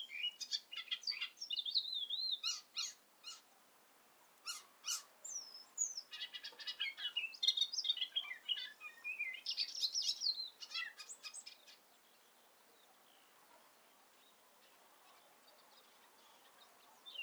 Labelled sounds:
Icterine Warbler (Hippolais icterina)
- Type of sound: song